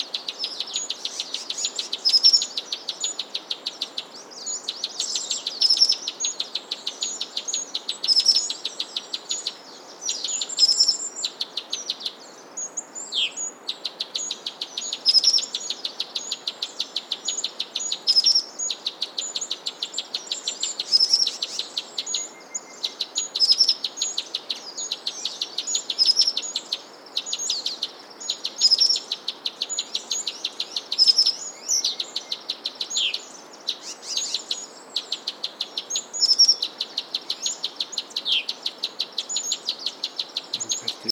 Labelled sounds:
White-tailed Nuthatch (Sitta himalayensis)
- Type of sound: call